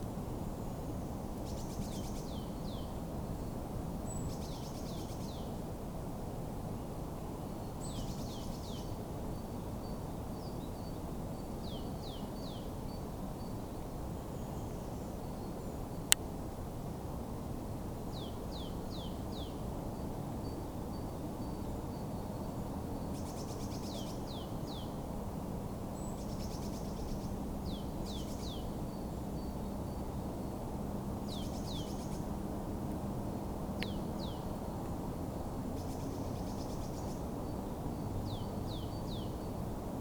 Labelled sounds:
Eurasian Blue Tit (Cyanistes caeruleus)
- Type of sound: song